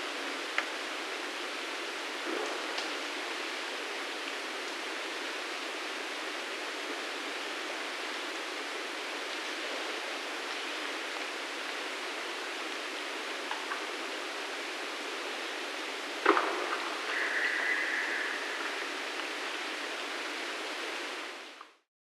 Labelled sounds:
Australian Masked Owl (Tyto novaehollandiae)
- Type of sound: call